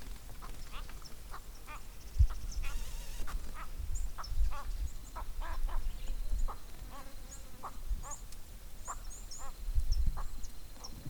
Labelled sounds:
Western Cattle Egret (Bubulcus ibis)
- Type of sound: call
- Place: Larabanga, West Gonja, Savannah Region, Ghana
- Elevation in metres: 180
- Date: 2001-01-26 16:30
- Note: No modification. Habitat: near the Safari lodge. The location is not exact